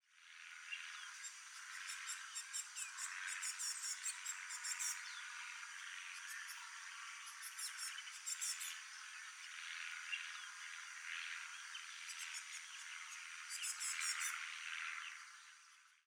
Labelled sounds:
Cinereous Tit (Parus cinereus)
- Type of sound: begging call
- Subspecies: ambiguus
- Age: adult
- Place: Jeram, Selangor, Malaysia
- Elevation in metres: 0
- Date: 2023-03-15 08:00
- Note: adult feeding juv. on branches